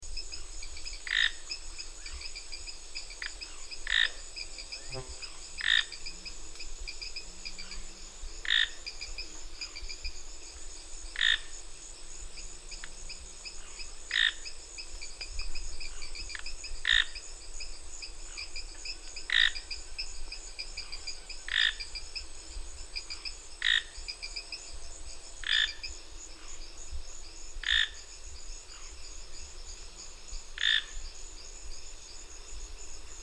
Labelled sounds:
Buff-cheeked Tody-Flycatcher (Poecilotriccus senex)
- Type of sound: call, song
- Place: Porto Velho, Rondônia, Brazil
- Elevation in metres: 100
- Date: 2015-11-07 16:00